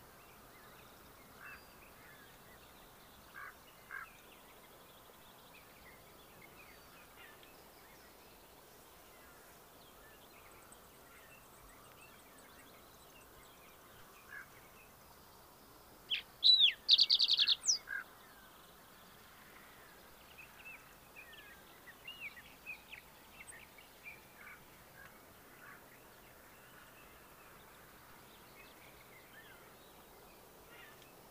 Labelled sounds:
Green-tailed Towhee (Pipilo chlorurus)
- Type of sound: song